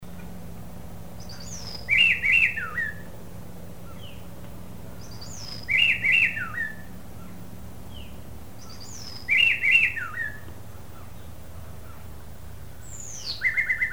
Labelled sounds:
White-breasted Wood Wren (Henicorhina leucosticta)
- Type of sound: song
- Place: Estacion La Pradera (parte alta), Municipio Don Matias, Antioquia, Colombia
- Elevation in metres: 1550
- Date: 2000-06-19 10:41